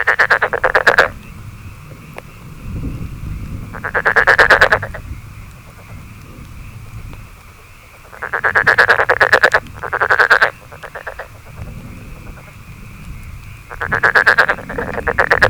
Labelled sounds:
Dark-Spotted Frog (Pelophylax nigromaculatus)
- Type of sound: advertisement call